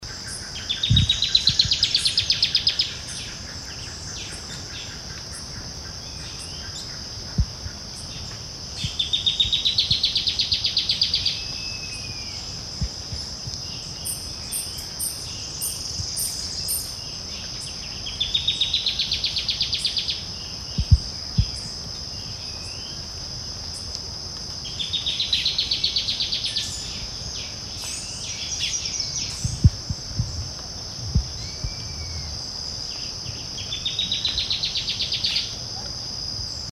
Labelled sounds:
Pacific Antwren (Myrmotherula pacifica)
- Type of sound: song
- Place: Pichincha: Reserva Natural Kapari, San Miguel de los Bancos, Ecuador
- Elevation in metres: 950
- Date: 2021-05-21 08:16